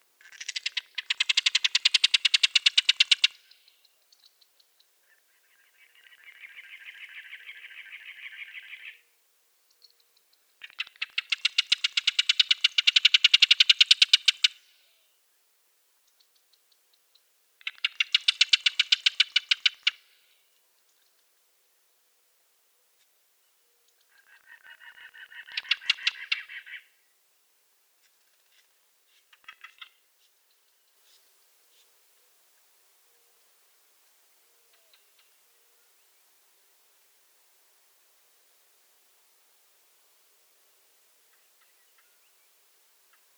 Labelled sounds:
Cactus Wren (Campylorhynchus brunneicapillus)